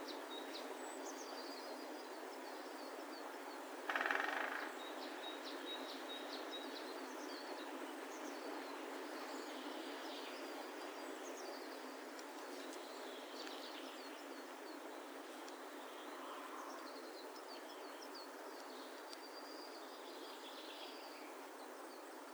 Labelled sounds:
Lesser Spotted Woodpecker (Dryobates minor)
- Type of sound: drumming